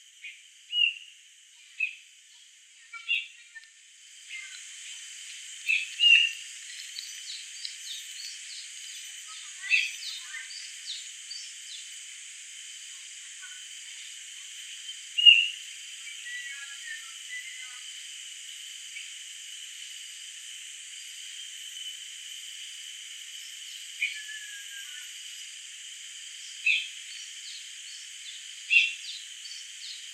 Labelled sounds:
Cinereous Bulbul (Hemixos cinereus)
- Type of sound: call
- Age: adult
- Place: Chek Jawa, Pulau Ubin, Singapore
- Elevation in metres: 20
- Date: 2023-04-24 10:30